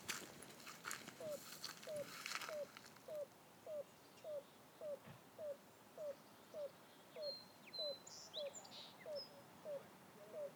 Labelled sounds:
Yellow-billed Cuckoo (Coccyzus americanus)
- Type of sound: call
- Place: Arcata, Humboldt County, California, United States
- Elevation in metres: 10
- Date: 2015-07-27 07:22